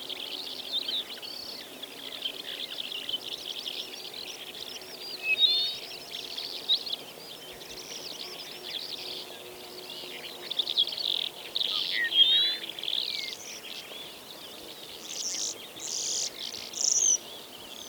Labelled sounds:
Dupont's Lark (Chersophilus duponti)
- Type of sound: song